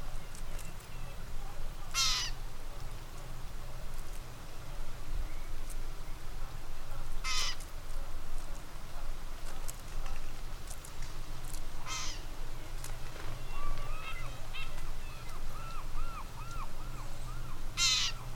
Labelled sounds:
House Wren (Troglodytes aedon)